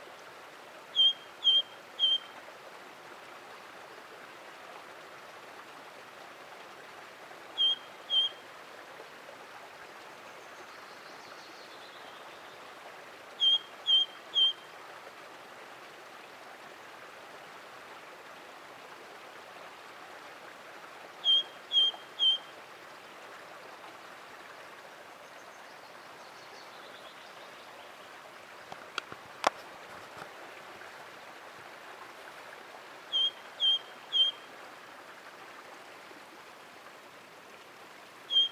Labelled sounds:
Ring Ouzel (Turdus torquatus)
- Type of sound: song